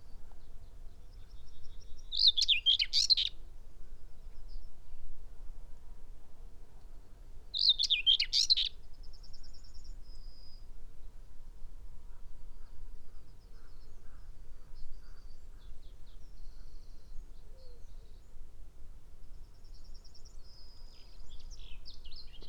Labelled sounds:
Common Whitethroat (Curruca communis)
- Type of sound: song